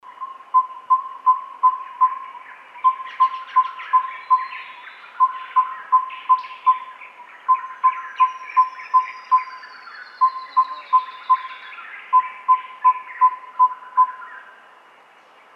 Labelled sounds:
Yellow-rumped Tinkerbird (Pogoniulus bilineatus)
- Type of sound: song
- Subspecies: jacksoni
- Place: Eastern part of road into Kakamega Forest, Kenya
- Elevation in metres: 1600
- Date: 2018-11-21 14:52